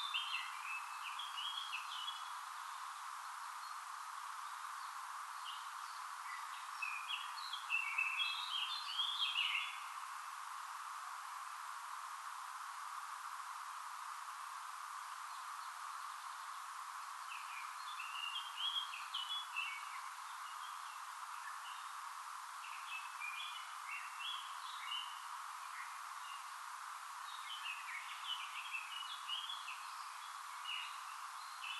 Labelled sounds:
Eurasian Blackcap (Sylvia atricapilla)
- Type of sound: song